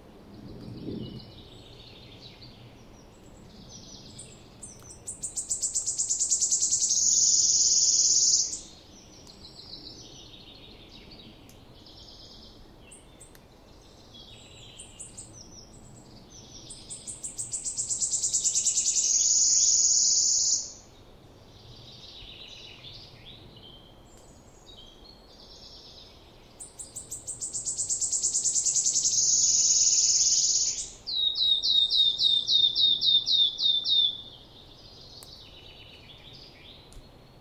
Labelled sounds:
Wood Warbler (Phylloscopus sibilatrix)
- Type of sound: song